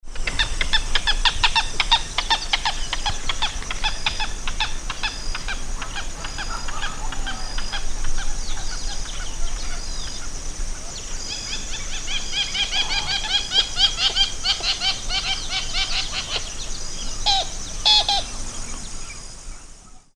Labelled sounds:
Wattled Jacana (Jacana jacana)
- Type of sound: call
- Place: Acambuco, Tartagal, Salta, Argentina
- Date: 2005-03-27